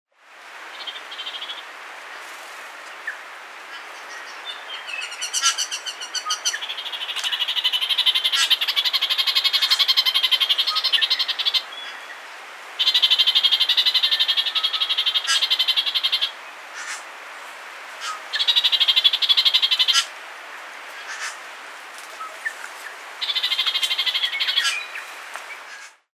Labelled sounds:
Malherbe's Parakeet (Cyanoramphus malherbi)
- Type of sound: call
- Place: Port Underwood, Marlborough District, Marlborough, New Zealand
- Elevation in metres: 180
- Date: 2016-11-19 15:00
- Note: Chatter call in response to playback of C. auriceps from a single bird perched <2m up in Manuka growth on slope above beach